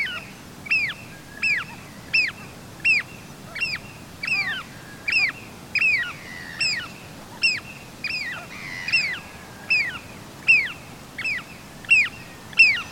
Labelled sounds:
Eurasian Oystercatcher (Haematopus ostralegus)
- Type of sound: call